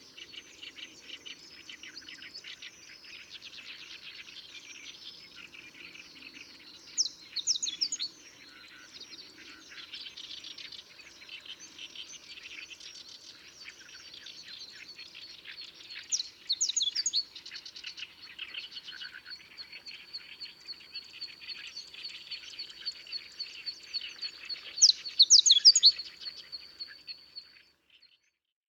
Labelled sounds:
Japanese Reed Bunting (Emberiza yessoensis)
- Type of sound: song